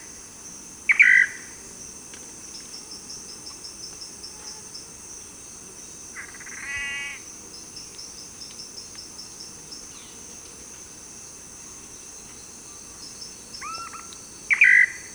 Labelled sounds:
Blue-backed Manakin (Chiroxiphia pareola)
- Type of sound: call